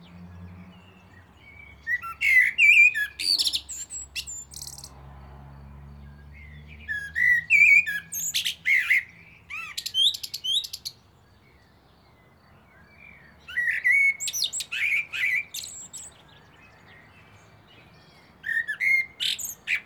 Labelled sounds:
Common Blackbird (Turdus merula)
- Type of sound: song